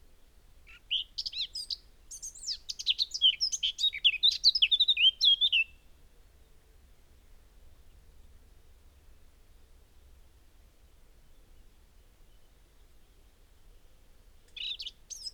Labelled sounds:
Eurasian Blackcap (Sylvia atricapilla)
- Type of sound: song